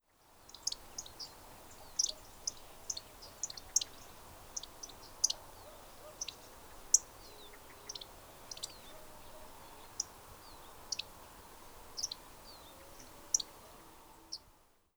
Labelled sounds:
Yellowhammer (Emberiza citrinella)
- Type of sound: alarm call, call
- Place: León (near Villafeliz de la Sobarriba), León, Castilla y León, Spain
- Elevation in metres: 900
- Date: 2023-12-09 12:10
- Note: Several perched birds calling with my presence